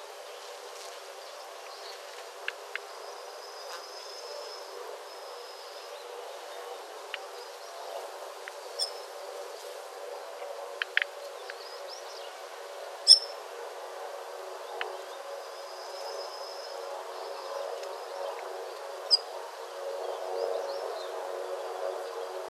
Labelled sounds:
Common Nightingale (Luscinia megarhynchos)
- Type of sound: call